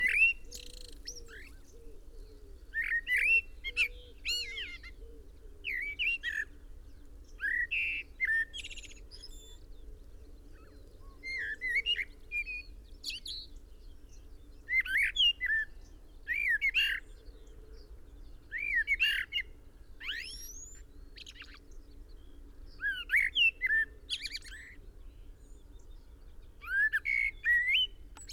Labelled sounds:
Common Blackbird (Turdus merula)
- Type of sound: song
- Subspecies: merula
- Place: Ryedale District, (near Helperthorpe), North Yorkshire, England, United Kingdom
- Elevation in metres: 80
- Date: 2019-04-02 06:48